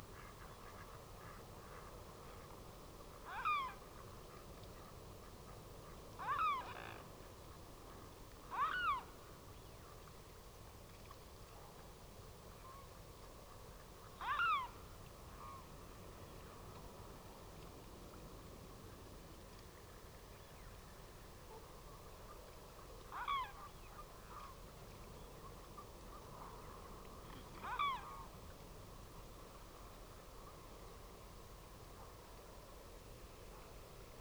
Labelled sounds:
Mute Swan (Cygnus olor)
- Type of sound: call
- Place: Tacumshin Lake (East End), County Wexford, Ireland
- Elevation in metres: 0
- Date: 2024-01-07 23:00